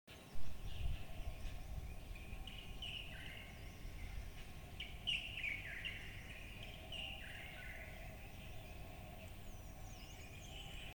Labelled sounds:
Light-vented Bulbul (Pycnonotus sinensis)
- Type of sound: song
- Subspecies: sinensis
- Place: Shanghai, Shanghai, China
- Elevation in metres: 10
- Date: 2022-05-01 05:40